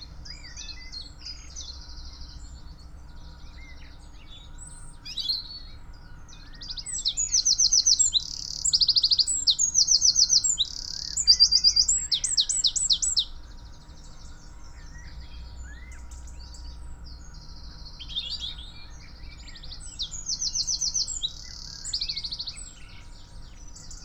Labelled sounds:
Eurasian Wren (Troglodytes troglodytes)
- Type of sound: song